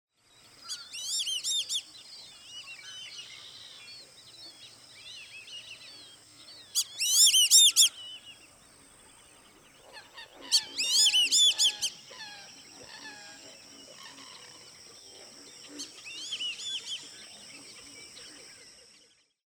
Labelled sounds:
Black-bellied Whistling Duck (Dendrocygna autumnalis)
- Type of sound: flight call
- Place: Orlando Wetlands, Christmas, Orange County, Florida, United States
- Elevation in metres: 0
- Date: 2014-06-08 06:47
- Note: single bird in flight over marsh